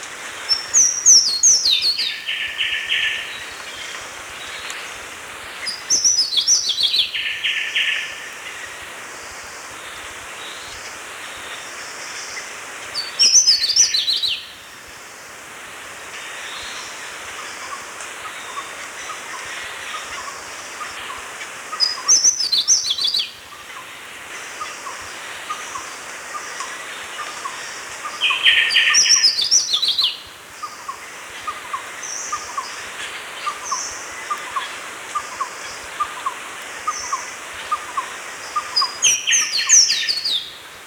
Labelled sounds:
Limestone Leaf Warbler (Phylloscopus calciatilis)
- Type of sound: song
- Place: Hin Namno, Laos